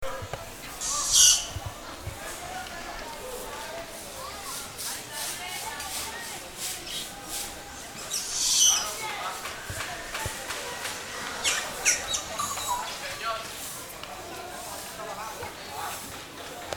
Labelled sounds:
Yellow-rumped Cacique (Cacicus cela)
- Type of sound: song
- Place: Lloró, Chocó, Colombia
- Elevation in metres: 50
- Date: 2014-12-16 09:40